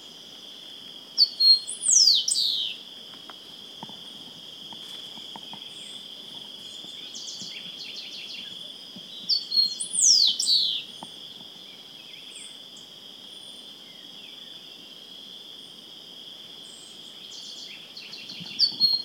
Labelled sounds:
Rufous-collared Sparrow (Zonotrichia capensis)
- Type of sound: song